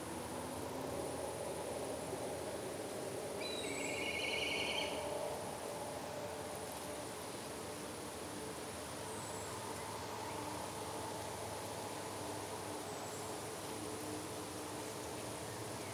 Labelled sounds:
Black Kite (Milvus migrans)
- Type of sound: call